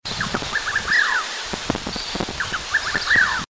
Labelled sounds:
Rufous Nightjar (Antrostomus rufus)
- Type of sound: song
- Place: Trairi, Trairi, Ceara, Brazil
- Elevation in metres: 70
- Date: 2013-02-05 05:00
- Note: Just for the account. Not a bird you see (hear) everyday in the north part of Ceará